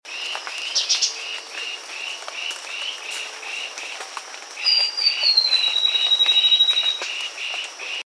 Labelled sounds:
Grey-throated Babbler (Stachyris nigriceps)
- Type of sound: song
- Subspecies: nigriceps
- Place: Digboi Oilfields, Assam, India
- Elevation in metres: 180
- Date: 2013-04-05 06:40
- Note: Single song phrase, and the three notes at the beginning may have been made by this babbler